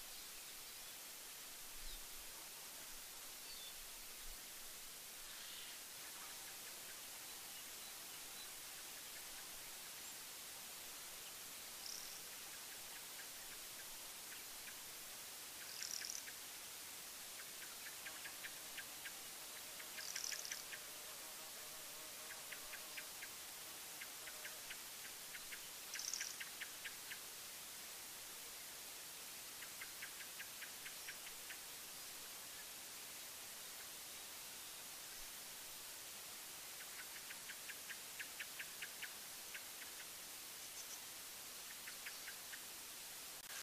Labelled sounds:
Mistle Thrush (Turdus viscivorus)